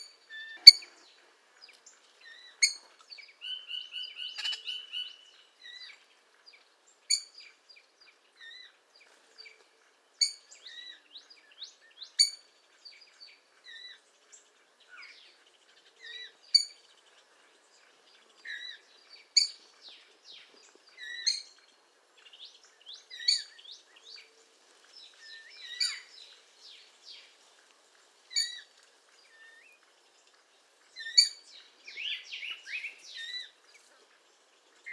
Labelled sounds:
Yellow Grosbeak (Pheucticus chrysopeplus)